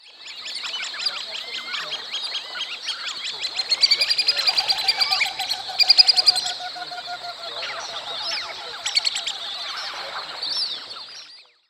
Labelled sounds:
Wandering Whistling Duck (Dendrocygna arcuata)
- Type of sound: call, flight call
- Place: Kakadu National Park (near Kakadu), Northern Territory, Australia
- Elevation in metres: 10
- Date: 2012-11-14 09:00